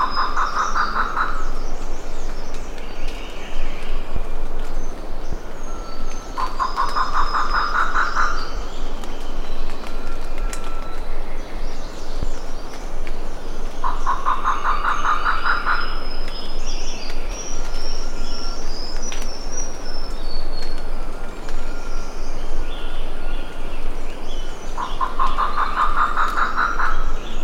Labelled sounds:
Grey Peacock-Pheasant (Polyplectron bicalcaratum)
- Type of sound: song